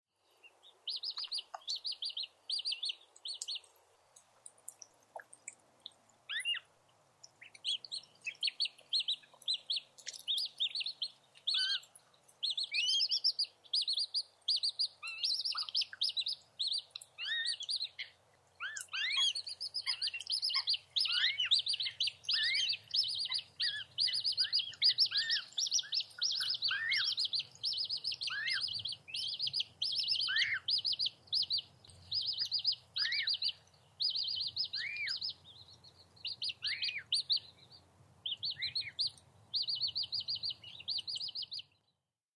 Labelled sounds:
Eurasian Coot (Fulica atra)
- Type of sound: call
- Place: Drooggemaakte Grote Polder, Stompwijk, ZH, Netherlands
- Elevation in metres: -5
- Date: 2011-09-02 10:20
- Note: Same as XC92148. Three very young chicks (redheads), probably just left the nest. The high calls are begging-calls when following the parents, the low ones calls when they hid in the vegetation after been warned by the parents that I came too close. (Not very smart when hiding). Calls of a non-parent adult in the background. [52.090, 4.456]